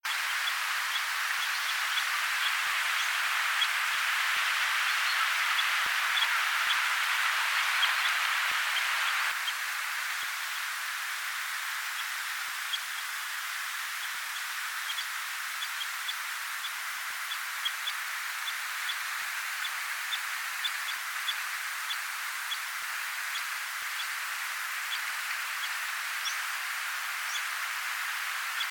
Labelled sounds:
Parrot Crossbill (Loxia pytyopsittacus)
- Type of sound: flight call
- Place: Gedser, Kroghage, Denmark
- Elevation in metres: 3
- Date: 2017-11-04 09:27
- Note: Call of birds (flock) on migration. Filtering option 'high pass' used in Audacity. In addition, a volume increase applied